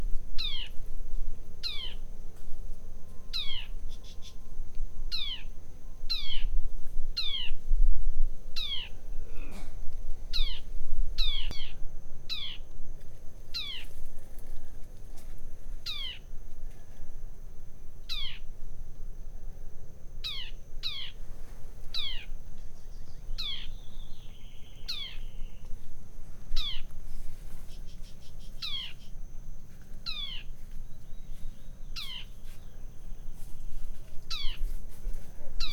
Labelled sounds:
Coraya Wren (Pheugopedius coraya)
- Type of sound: song
- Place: Inírida, Guainía, Colombia
- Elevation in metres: 100
- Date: 2018-11-10 10:54